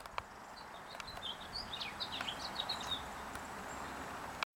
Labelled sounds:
House Finch (Haemorhous mexicanus)
- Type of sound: song
- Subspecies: frontalis
- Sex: male
- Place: Massachusetts (near Concord), Middlesex County, Massachusetts, United States
- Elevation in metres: 50
- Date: 2017-01-19 13:00
- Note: Same bird as in XC351450